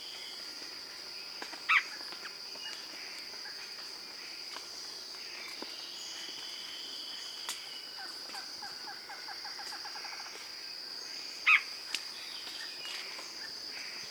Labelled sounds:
Rusty-winged Antwren (Herpsilochmus frater)